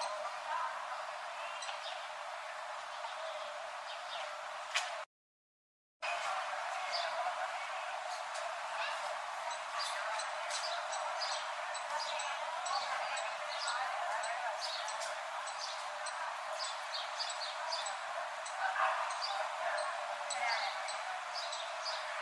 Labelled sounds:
Common Kestrel (Falco tinnunculus)